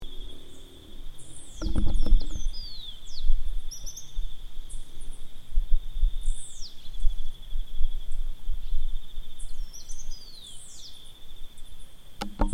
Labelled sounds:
Blue-black Grassquit (Volatinia jacarina)
- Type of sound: song
- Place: Ebéjico, Antioquia, Colombia
- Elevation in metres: 1100
- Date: 2017-06-30 09:00
- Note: Same individual as XC454484